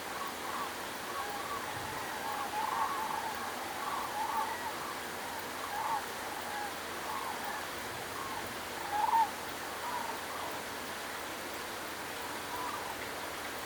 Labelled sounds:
Common Crane (Grus grus)
- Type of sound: nocturnal flight call
- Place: Genova, Città Metropolitana di Genova, Liguria, Italy
- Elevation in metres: 10
- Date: 2020-11-23 02:52
- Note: an extract of a more than one minute recording of a migrating flock